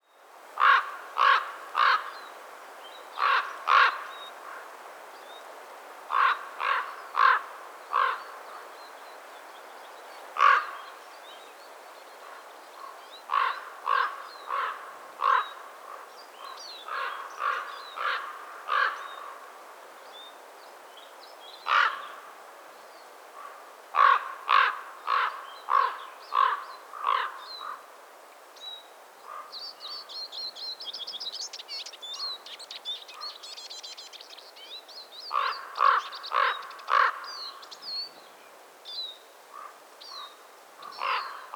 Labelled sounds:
Northern Raven (Corvus corax)
- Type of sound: call, flight call
- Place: Säippäsuo, Utajärvi, Pohjois-Pohjanmaa, Finland
- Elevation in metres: 130
- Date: 2022-05-25 09:10
- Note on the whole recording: Circling around the area, calling with another Raven in the background